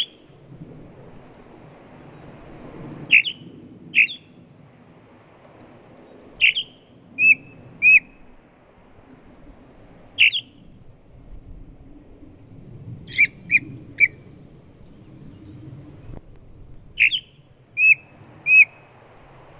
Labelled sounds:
Ring Ouzel (Turdus torquatus)
- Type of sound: song